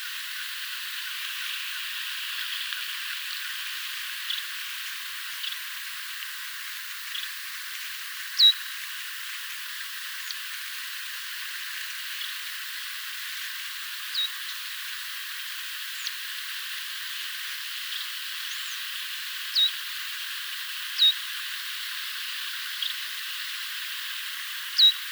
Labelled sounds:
Bolivian Blackbird (Oreopsar bolivianus)
- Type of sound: call